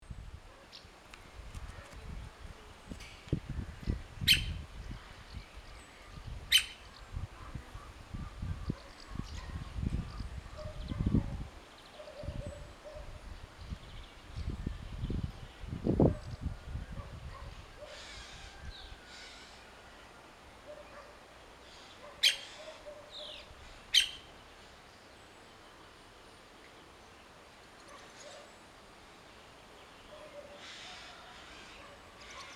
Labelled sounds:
Syrian Woodpecker (Dendrocopos syriacus)
- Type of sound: call
- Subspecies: syriacus
- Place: Toky, Pidvolochys'kyi district, Ternopil's'ka oblast, Ukraine
- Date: 2017-06-27 11:40